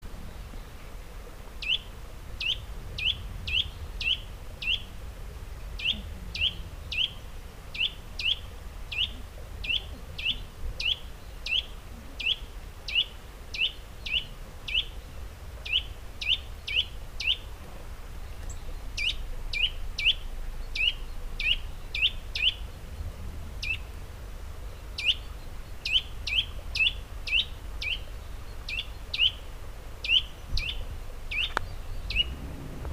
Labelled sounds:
Eurasian Nuthatch (Sitta europaea)
- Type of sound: call
- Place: Sierra de Segura (near Marchena), Jaén, Andalucía, Spain
- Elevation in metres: 1300
- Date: 2020-02-03 12:00